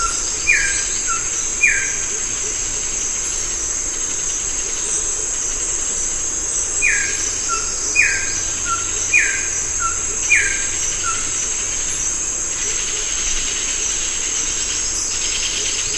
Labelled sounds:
Black-cheeked Ant Tanager (Habia atrimaxillaris)
- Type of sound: Song